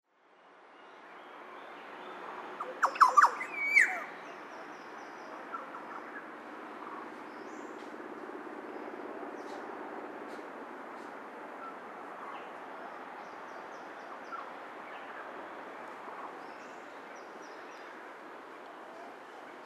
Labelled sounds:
Green Oriole (Oriolus flavocinctus)
- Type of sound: call, song
- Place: Port Douglas, Queensland, Australia
- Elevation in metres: 10
- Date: 2015-08-17 06:30